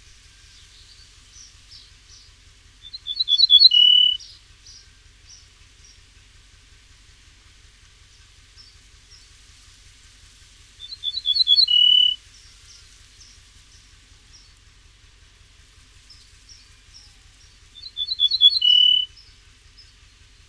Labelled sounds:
Ortolan Bunting (Emberiza hortulana)
- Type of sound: song